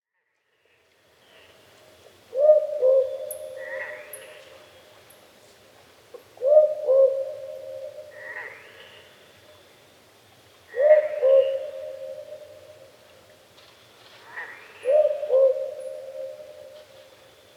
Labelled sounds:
Australian Boobook (Ninox boobook)
- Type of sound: song
- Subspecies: boobook
- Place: Emu Creek Campsite, Benarkin State Forest, Queensland, Australia
- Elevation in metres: 170
- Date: 2018-09-11 23:00